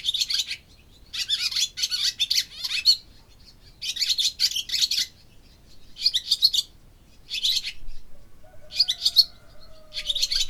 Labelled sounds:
Barn Swallow (Hirundo rustica)
- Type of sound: call